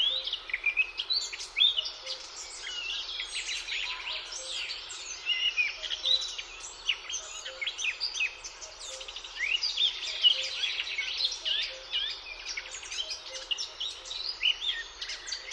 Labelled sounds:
Eurasian Blackcap (Sylvia atricapilla)
- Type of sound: song